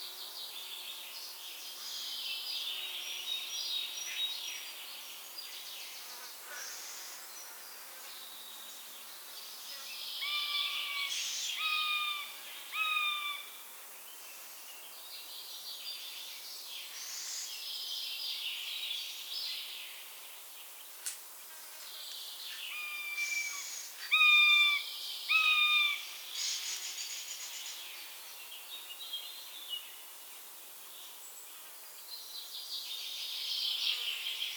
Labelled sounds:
Common Buzzard (Buteo buteo)